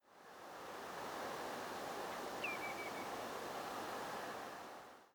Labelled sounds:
Common Redshank (Tringa totanus)
- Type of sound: nocturnal flight call
- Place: Tarnos, Landes, Nouvelle-Aquitaine, France
- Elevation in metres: 40
- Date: 2021-08-31 00:57